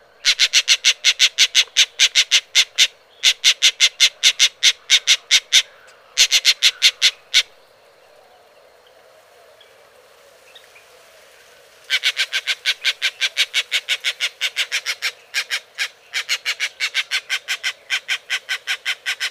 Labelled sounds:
Green Jay (Cyanocorax luxuosus)
- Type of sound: call